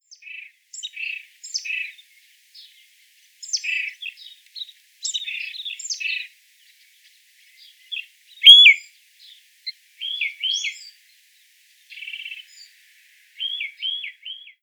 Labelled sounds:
Ashy Tit (Melaniparus cinerascens)
- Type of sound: call
- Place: Klerksdorp, Southern DC, North West, South Africa
- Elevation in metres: 1400
- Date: 2019-09-05 06:30
- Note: Ashy Tit making what I assume is warning call. My interest is towards end of clip at 7 seconds. The loud, almost screech, reminds me of call made by our caged Ring-necked Parakeets? Could anyone suggest a different bird with that call?